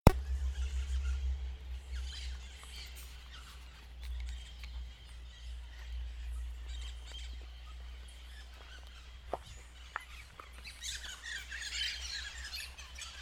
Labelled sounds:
Finsch's Parakeet (Psittacara finschi)
- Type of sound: call
- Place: Wilson Botanical Garden, Las Cruces, Puntaneras, Costa Rica
- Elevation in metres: 1000
- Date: 2019-03-04 17:00